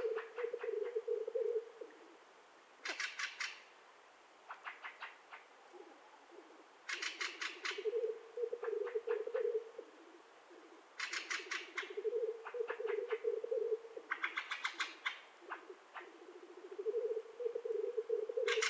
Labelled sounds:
Black Grouse (Lyrurus tetrix)